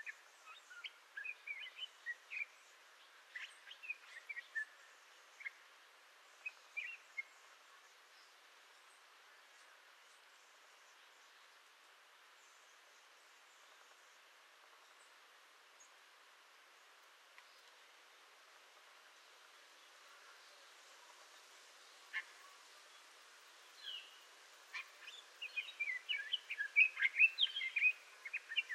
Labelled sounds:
Scott's Oriole (Icterus parisorum)
- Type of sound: subsong